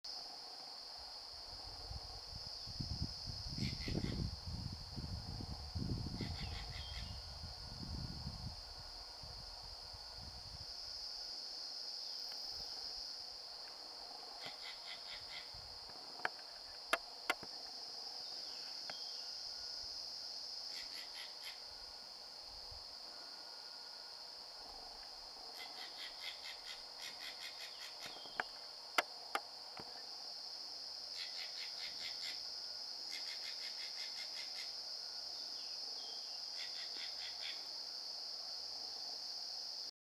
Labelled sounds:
Inca Jay (Cyanocorax yncas)
- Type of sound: song
- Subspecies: cyanodorsalis
- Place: Libano, Tolima, Colombia
- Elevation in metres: 2000
- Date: 2014-06-23 15:30